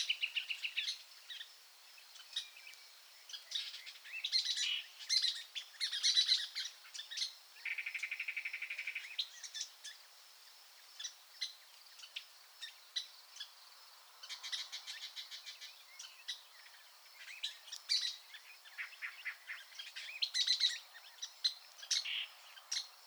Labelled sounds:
Western Kingbird (Tyrannus verticalis)
- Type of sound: call